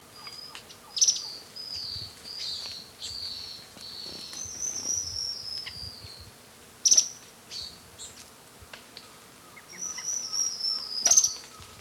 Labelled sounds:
Ochre-breasted Foliage-gleaner (Anabacerthia lichtensteini)
- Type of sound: call
- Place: Itapoá - Volta Velha, Santa Catarina, Brazil
- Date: 2004-08-10 10:30
- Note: ID certainty 100%. (Archiv. tape 334 side B track 6 seq. C)